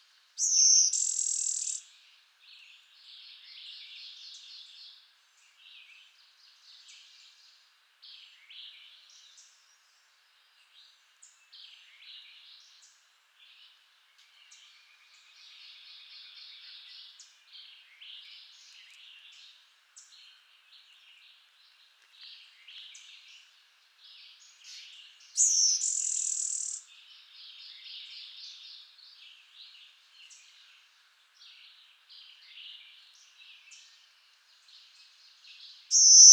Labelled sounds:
Blue-winged Warbler (Vermivora cyanoptera)
- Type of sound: song